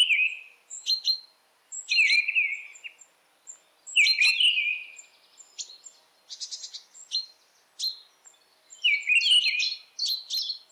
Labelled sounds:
Mistle Thrush (Turdus viscivorus)
- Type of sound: song